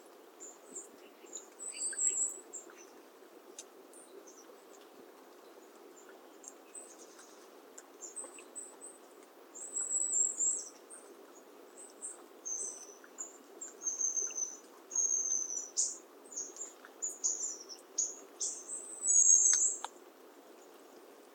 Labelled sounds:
Common Firecrest (Regulus ignicapilla)